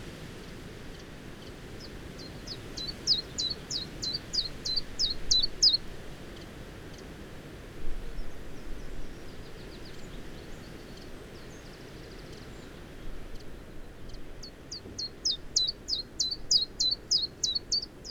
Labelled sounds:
Common Chiffchaff (Phylloscopus collybita)